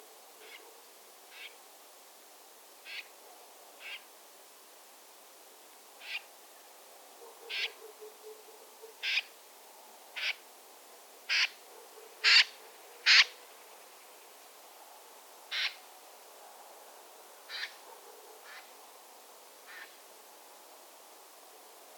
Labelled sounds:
Common Snipe (Gallinago gallinago)
- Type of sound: nocturnal flight call
- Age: adult
- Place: Ireland, Cork, County Cork
- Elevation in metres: 160
- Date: 2020-05-01 22:30